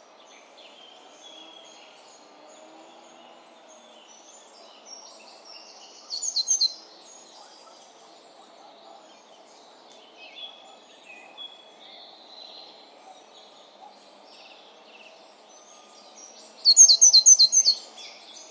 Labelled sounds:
Coal Tit (Periparus ater)
- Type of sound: song